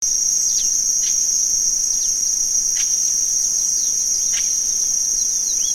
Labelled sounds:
Ringed Kingfisher (Megaceryle torquata)
- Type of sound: flight call
- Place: Montanha, Espírito Santo, Brazil
- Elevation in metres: 190
- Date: 2018-03-04 07:00
- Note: FCF2401 - Fonoteca Casa da Floresta